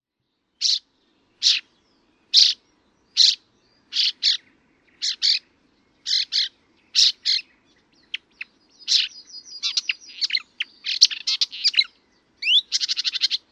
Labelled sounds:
Marsh Warbler (Acrocephalus palustris)
- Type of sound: song
- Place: Bjuv, Skåne County, Sweden
- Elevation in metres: 20
- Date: 2014-05-30 22:30